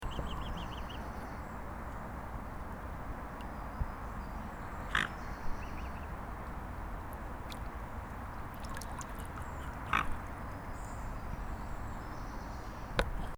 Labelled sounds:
Mute Swan (Cygnus olor)
- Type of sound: call
- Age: adult, juvenile
- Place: Great Britain, Rutland, England, United Kingdom
- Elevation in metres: 110
- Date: 2019-11-06 08:00
- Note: Whistle from juvenile followed by grunt from adult on canal